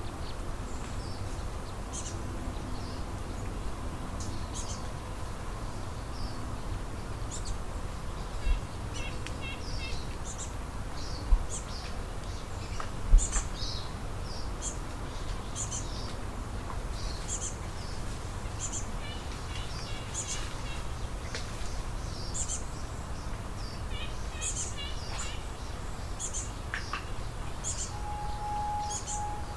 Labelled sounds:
Chestnut-backed Chickadee (Poecile rufescens)
- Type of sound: call